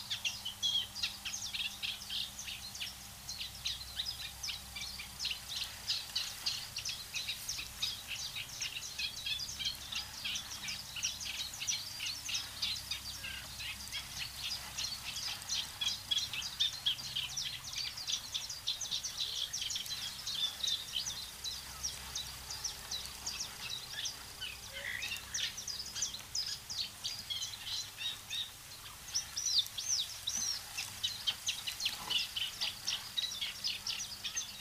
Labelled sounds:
African Reed Warbler (Acrocephalus baeticatus)
- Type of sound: song